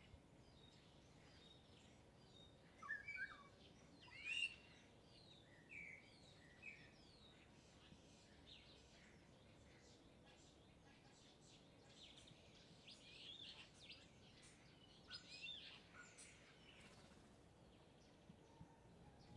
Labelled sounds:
Common Starling (Sturnus vulgaris)